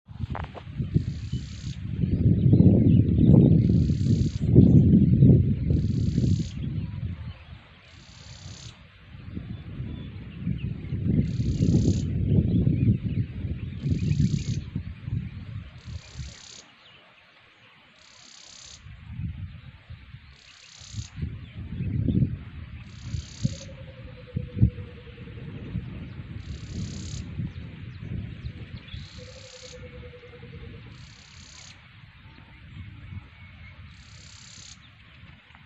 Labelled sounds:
Winding Cisticola (Cisticola marginatus)
- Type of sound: call
- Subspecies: suahelicus
- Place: Mandegee farm, oloitoktok, Kenya
- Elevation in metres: 1500
- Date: 2021-02-12 11:45